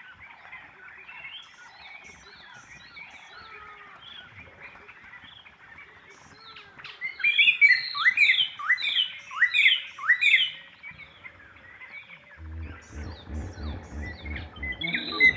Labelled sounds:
White-browed Robin-Chat (Cossypha heuglini)
- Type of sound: song